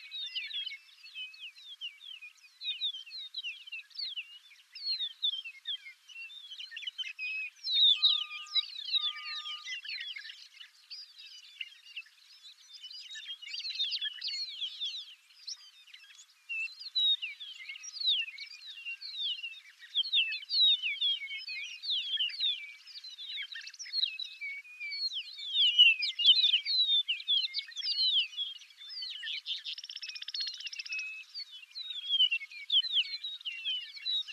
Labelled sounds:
Western Meadowlark (Sturnella neglecta)